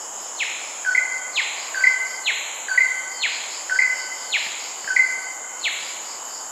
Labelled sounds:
Greater Racket-tailed Drongo (Dicrurus paradiseus)
- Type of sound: call
- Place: Dairy Farm Nature Park, Singapore
- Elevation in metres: 60
- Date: 2020-12-14 09:25